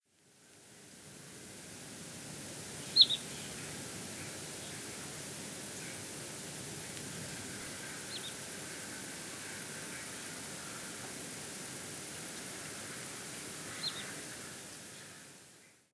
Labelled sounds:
Wood Sandpiper (Tringa glareola)
- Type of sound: flight call, nocturnal flight call
- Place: Ida Gerhard, Netherlands
- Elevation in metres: 10
- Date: 2020-08-15 01:09